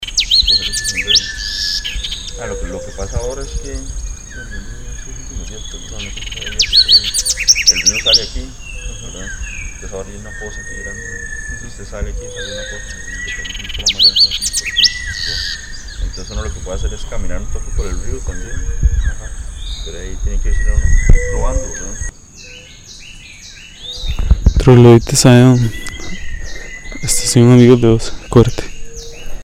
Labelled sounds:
House Wren (Troglodytes aedon)
- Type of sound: song
- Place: Amigos de Osa, Piro, Peninsula de Osa, Puntarenas, Costa Rica
- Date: 2009-06-26